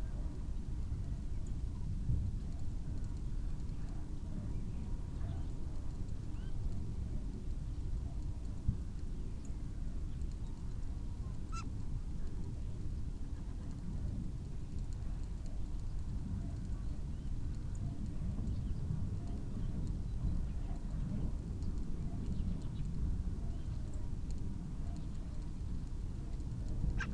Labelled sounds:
Fieldfare (Turdus pilaris)